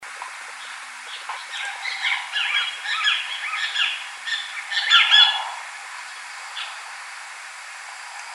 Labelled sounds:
Great Kiskadee (Pitangus sulphuratus)
- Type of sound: call
- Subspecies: texanus
- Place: 13 (near Abbeville), Vermilion Parish, Louisiana, United States
- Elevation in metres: 0
- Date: 2015-12-14 16:30
- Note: Response to playback from a pair perched about 15m up in Live Oak-dominated woodland patch. Probably a pair that has been nesting not far away at White Lake Lodge for several years, but disappeared in the last few months. Lifted from video, hence poor quality